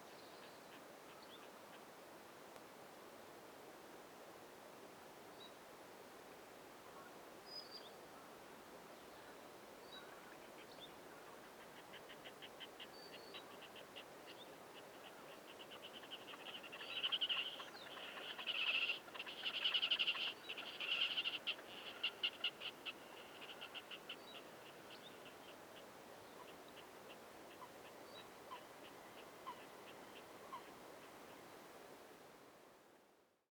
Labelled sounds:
Red-necked Grebe (Podiceps grisegena)
- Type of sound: song